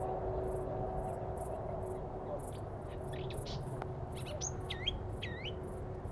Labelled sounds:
Marsh Warbler (Acrocephalus palustris)
- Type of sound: song
- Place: Mykolaiv, Mykolaivs'kyi district, Lviv Oblast, Ukraine
- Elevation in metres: 280
- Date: 2023-08-02 21:30